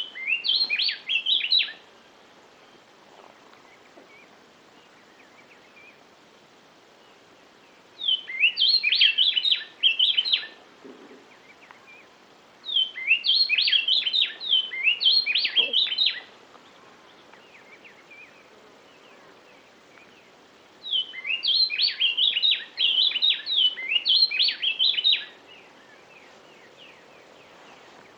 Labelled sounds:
Speckle-breasted Wren (Pheugopedius sclateri)
- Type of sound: song